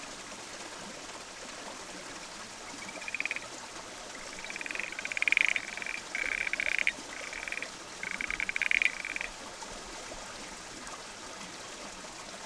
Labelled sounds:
Boana poaju
- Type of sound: advertisement call